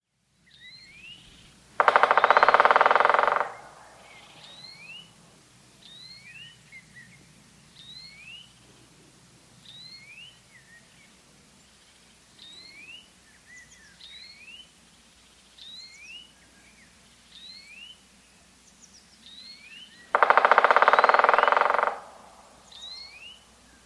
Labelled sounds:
White-backed Woodpecker (Dendrocopos leucotos)
- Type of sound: drumming
- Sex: male
- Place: Palupõhja, Puhja Parish, Tartu maakond, Estonia
- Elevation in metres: 40
- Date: 2015-03-21 05:30
- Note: Same bird in 3 different recordings. Higpass filter, noise removal, empty space cropping